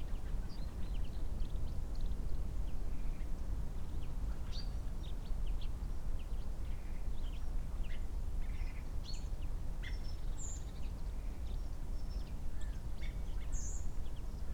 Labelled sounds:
Redwing (Turdus iliacus)